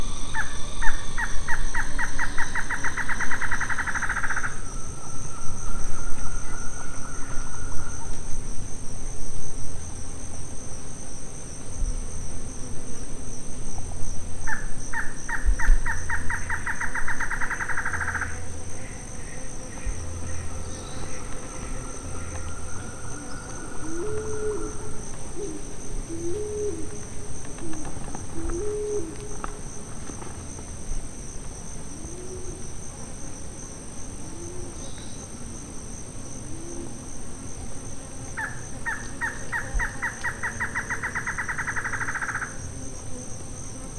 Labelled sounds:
Natterer's Slaty Antshrike (Thamnophilus stictocephalus)
- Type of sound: song
- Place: c30 km N of Guayaramerin, Beni, BO, Bolivia
- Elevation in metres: 150
- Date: 2005-10-15 07:10
- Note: track T203. Habitat: Short stature dry forest. Weather: Overcast. Distance to observer: 5m. Id-ed by: Voice. Sex of main vocalizer: Pair. Number vocalizing: 3